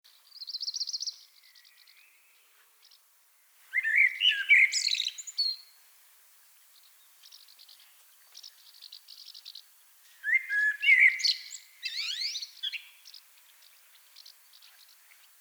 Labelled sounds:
Common Blackbird (Turdus merula)
- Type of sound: song
- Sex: male
- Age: adult
- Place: Kirchstr. 23, Hagenheim/Hofstetten, near Landsberg, Oberbayern, Bayern, Germany
- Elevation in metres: 650
- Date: 2019-06-16 21:27
- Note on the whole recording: a late evening song, peacefully and calm. New edition